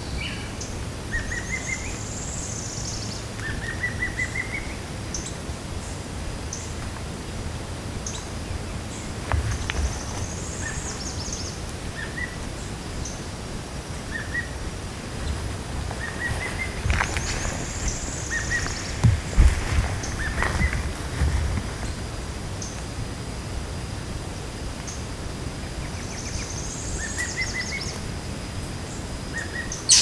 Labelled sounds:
Plain Antvireo (Dysithamnus mentalis)